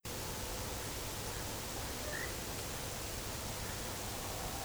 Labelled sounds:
Western Swamphen (Porphyrio porphyrio)
- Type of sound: nocturnal flight call
- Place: Guerfand, Saône-et-Loire, Bourgogne-Franche-Comté, France
- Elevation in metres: 200
- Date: 2021-07-23 04:00
- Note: unfortunately just one call from a vragrant passing far away